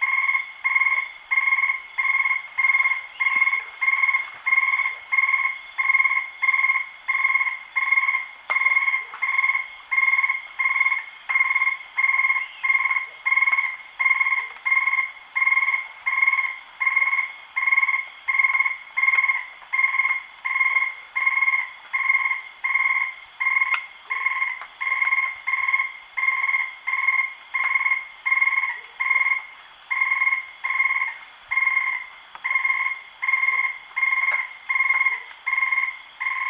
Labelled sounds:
Tatama Tapaculo (Scytalopus alvarezlopezi)
- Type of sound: song